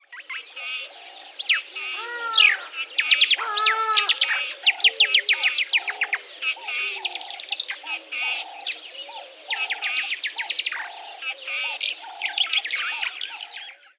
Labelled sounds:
Southern Fiscal (Lanius collaris)
- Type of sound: call
- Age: adult
- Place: Ditsobotla Local Municipality, Ngaka Modiri Molema, North West, South Africa
- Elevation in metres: 1500
- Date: 2020-08-21 06:30
- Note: Repetitive call from thorn tree